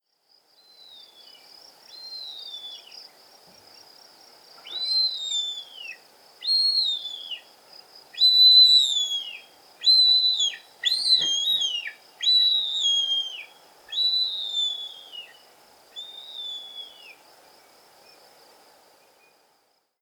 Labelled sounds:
Bearded Vulture (Gypaetus barbatus)
- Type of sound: call, flight call
- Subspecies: barbatus
- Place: Valle de Escuain, Huesca, Aragón, Spain
- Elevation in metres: 1400
- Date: 2021-05-25 15:30
- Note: High-pass 1000hz Noise-reduction -10db Normalized -6db